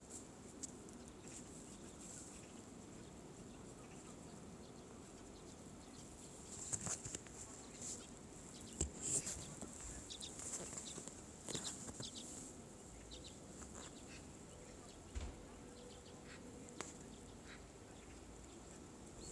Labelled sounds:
Common Redpoll (Acanthis flammea)
- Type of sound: flight call
- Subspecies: flammea
- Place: Katowice Voivodeship (near Katowice), Katowice, Województwo Śląskie, Poland
- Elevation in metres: 280
- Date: 2023-12-06 11:05
- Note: ID certainty 75%, identified by Martin Billard and Stanislas Wroza